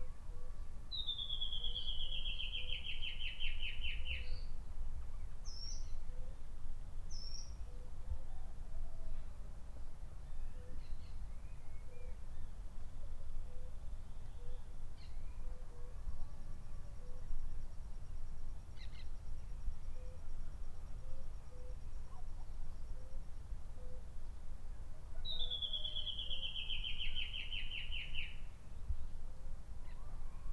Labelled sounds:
White-bellied Antbird (Myrmeciza longipes)
- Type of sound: song